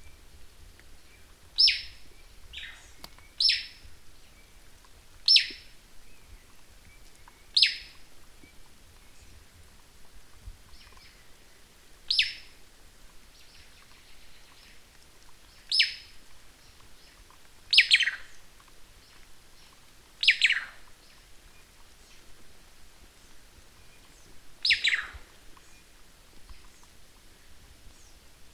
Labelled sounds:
Rwenzori Turaco (Gallirex johnstoni)
- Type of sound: call